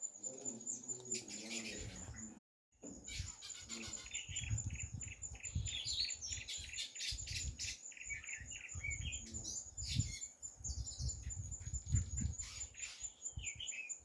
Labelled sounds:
Mocking Cliff Chat (Thamnolaea cinnamomeiventris)